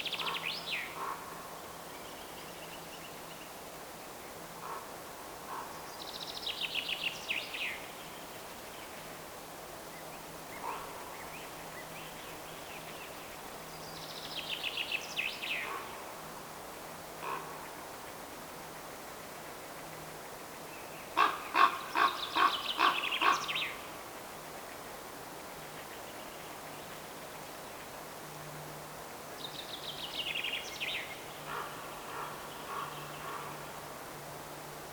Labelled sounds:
Northern Raven (Corvus corax)